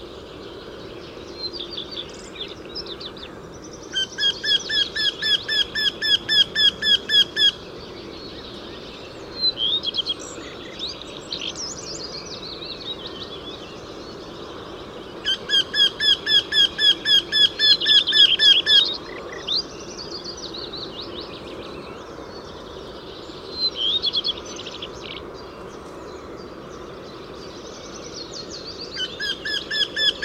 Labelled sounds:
Eurasian Wryneck (Jynx torquilla)
- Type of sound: song